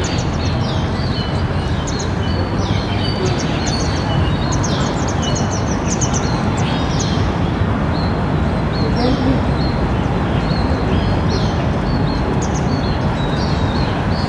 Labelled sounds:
Grey Wagtail (Motacilla cinerea)
- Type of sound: call